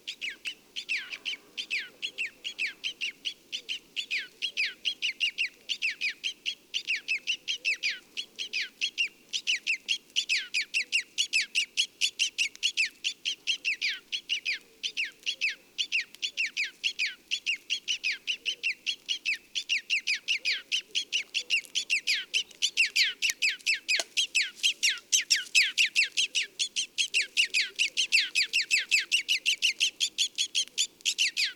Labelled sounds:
Parrot Crossbill (Loxia pytyopsittacus)
- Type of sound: call